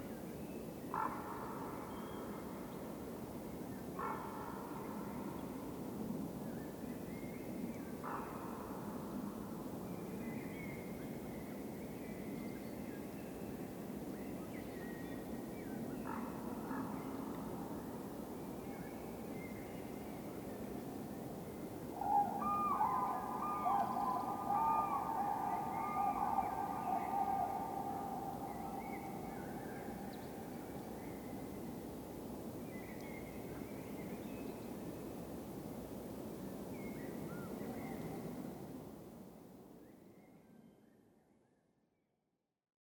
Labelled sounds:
Northern Raven (Corvus corax)